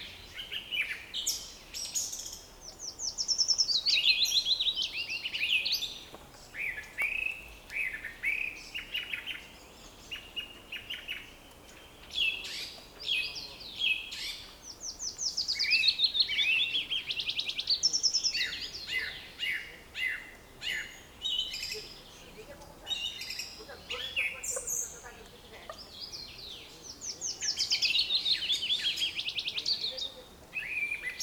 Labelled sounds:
Song Thrush (Turdus philomelos)
- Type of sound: song